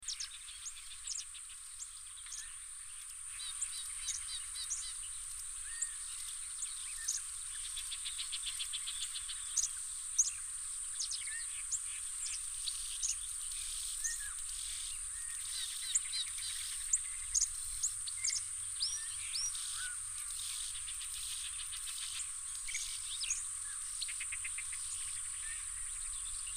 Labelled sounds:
Botteri's Sparrow (Peucaea botterii)
- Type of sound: song, subsong
- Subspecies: arizonae
- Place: San Bernardino National Wildlife Refuge, Cochise County, Arizona, United States
- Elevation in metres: 1100
- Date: 2008-07-31